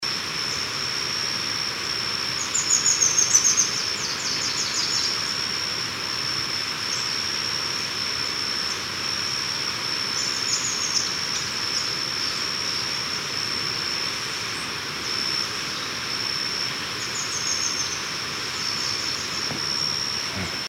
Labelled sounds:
Ash-browed Spinetail (Cranioleuca curtata)
- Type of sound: song
- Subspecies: cisandina
- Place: Napo: km 11.6 Narupa-Loreto road, Ecuador
- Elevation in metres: 1350
- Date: 1992-09-14